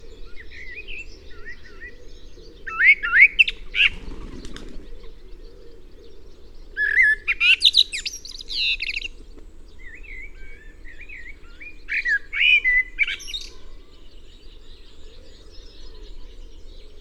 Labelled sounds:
Common Blackbird (Turdus merula)
- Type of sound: song
- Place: Ryedale District (near Helperthorpe), North Yorkshire, England, United Kingdom
- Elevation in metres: 80
- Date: 2010-05-28 05:44